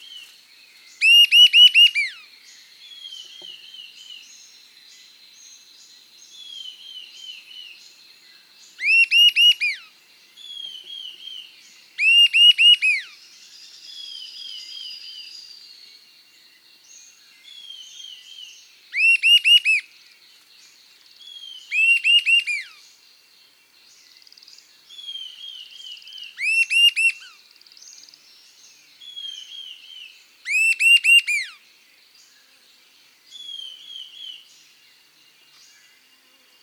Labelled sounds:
Sibilant Sirystes (Sirystes sibilator)
- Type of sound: song